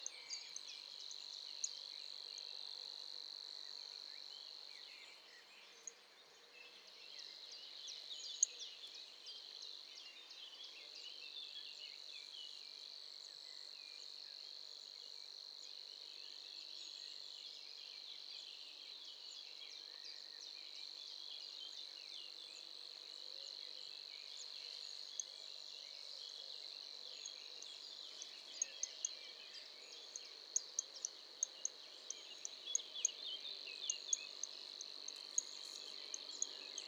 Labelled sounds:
Common Grasshopper Warbler (Locustella naevia)
- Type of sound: "pik" call, call, various calls
- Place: Gif-sur-Yvette, Essonne, Île-de-France, France
- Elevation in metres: 70
- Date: 2020-06-20 05:00